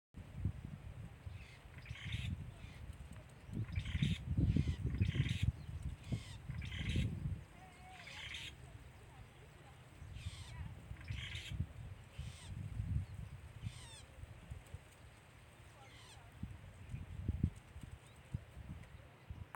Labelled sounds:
Long-tailed Fiscal (Lanius cabanisi)
- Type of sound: call
- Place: Osoit, oloitoktok, Kenya
- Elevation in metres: 1400
- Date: 2020-02-03